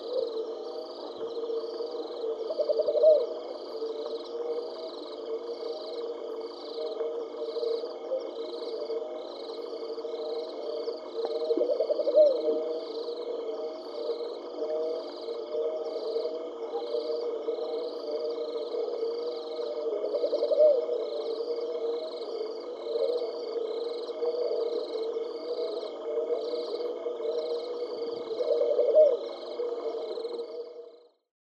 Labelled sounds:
Southern White-faced Owl (Ptilopsis granti)
- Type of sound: song